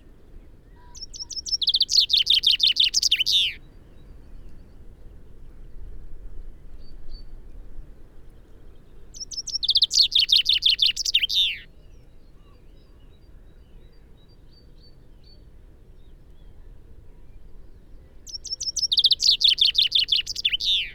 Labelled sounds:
Common Chaffinch (Fringilla coelebs)